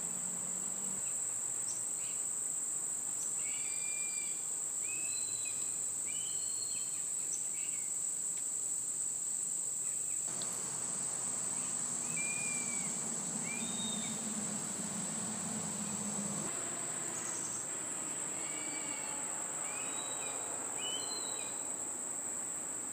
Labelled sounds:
Red-tailed Hawk (Buteo jamaicensis)
- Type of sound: flight call